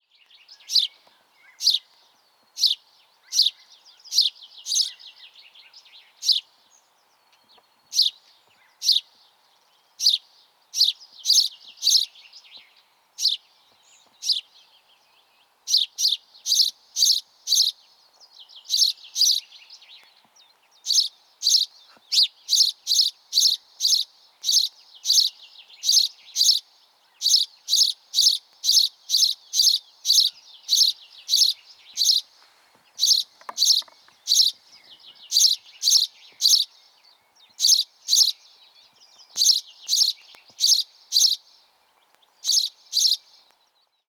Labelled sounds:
House Sparrow (Passer domesticus)
- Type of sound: song
- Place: Puise, Ridala Parish, Lääne maakond, Estonia
- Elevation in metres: 0
- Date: 2023-05-08 08:30